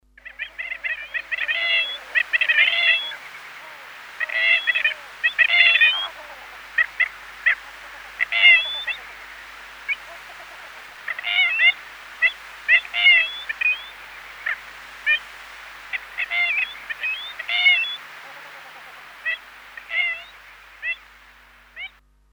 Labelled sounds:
Andean Avocet (Recurvirostra andina)
- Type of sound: song
- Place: Salar de Atacama, II Region, Chile